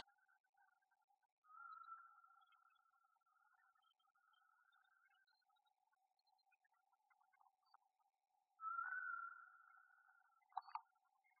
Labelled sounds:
Thicket Tinamou (Crypturellus cinnamomeus)
- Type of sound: call
- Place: Pedro Ernandez Ruiz, Gómez Farías, Tamaulipas, Mexico
- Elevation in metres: 360
- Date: 2023-04-13 18:00